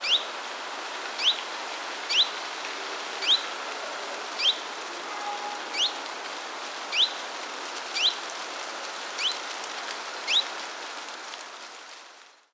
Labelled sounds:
Common Chiffchaff (Phylloscopus collybita)
- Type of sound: call
- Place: Vartiokylänlahti, Helsinki, Uusimaa, Finland
- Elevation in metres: 0
- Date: 2021-10-03 09:15